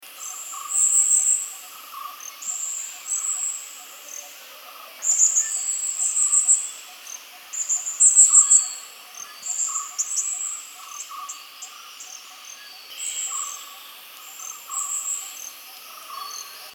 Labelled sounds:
Vernal Hanging Parrot (Loriculus vernalis)
- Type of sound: call
- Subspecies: vernalis
- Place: Thattekad Bird Sanctuary--Urulanthanni, Idukki County, Kerala, India
- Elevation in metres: 60
- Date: 2016-02-01 17:27